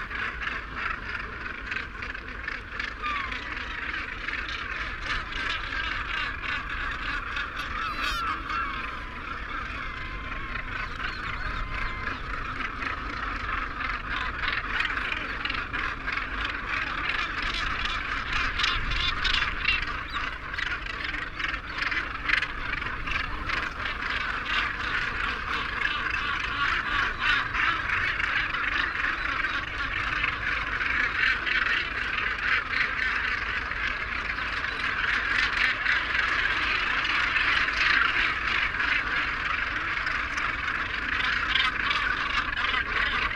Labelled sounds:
Northern Gannet (Morus bassanus)